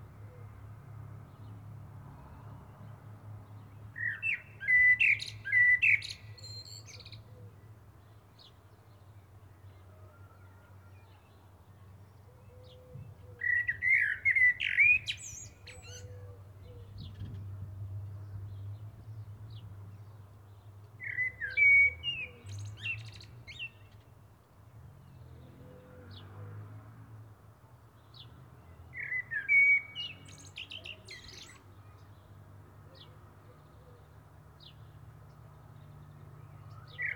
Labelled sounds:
Common Blackbird (Turdus merula)
- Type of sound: song